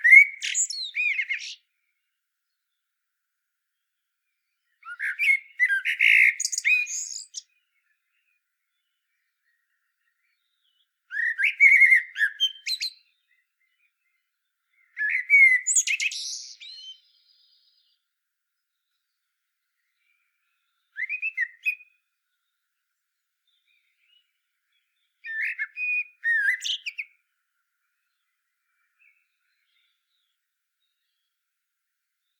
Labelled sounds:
Common Blackbird (Turdus merula)
- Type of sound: song